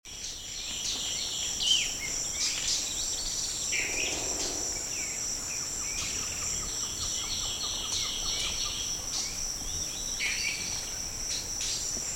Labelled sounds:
Spot-backed Antbird (Hylophylax naevius)
- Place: PNN Chiribiquete, cunaré- Amú, Colombia
- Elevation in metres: 350
- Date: 2001-01-02